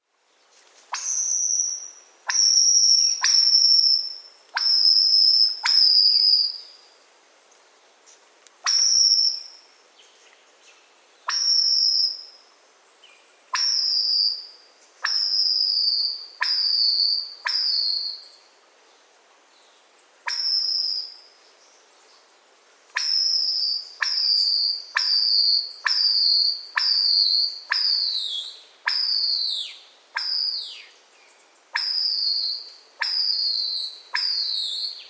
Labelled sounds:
Superb Lyrebird (Menura novaehollandiae)
- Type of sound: song
- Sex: male
- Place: Mount Kuring-gai, New South Wales, Australia
- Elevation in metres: 20
- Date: 2013-07-02 14:00
- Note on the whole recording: Singing male, accompanying two females. Very confiding (that is, they didn't seem to care about us at all). On this recording, the male apparently came across another male within the forest (out of our sight), calling vigorously. From 1:02, both birds can be heard. Same bird as XC217893 and XC217897. Recording modified; high-pass filtering, noise removal